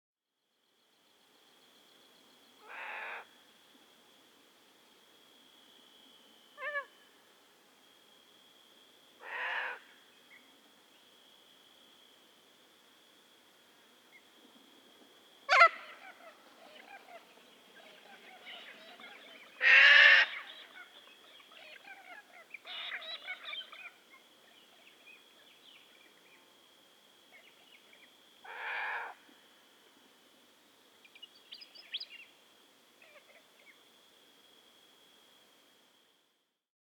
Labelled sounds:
Little Corella (Cacatua sanguinea)
- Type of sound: call
- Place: Mount Wood Homestead area, Sturt NP, New South Wales, Australia
- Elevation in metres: 130
- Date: 2020-08-24 18:00